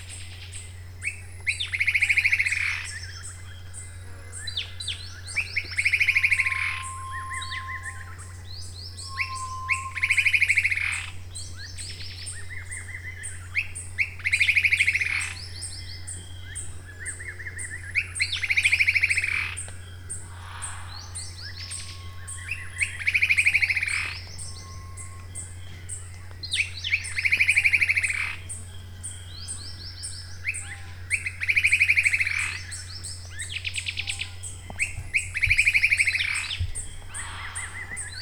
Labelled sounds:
Brown-rumped Foliage-gleaner (Automolus melanopezus)
- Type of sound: song